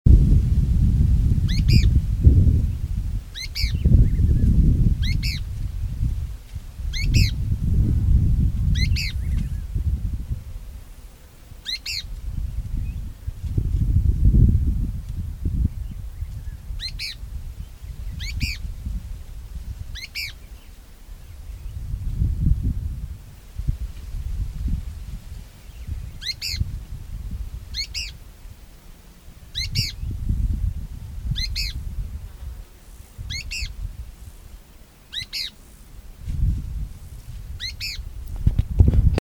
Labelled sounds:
Pale-breasted Spinetail (Synallaxis albescens)
- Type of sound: song
- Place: vereda El Delirio, Orocue, Casanare, Colombia
- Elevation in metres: 130
- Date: 2011-06-10 08:00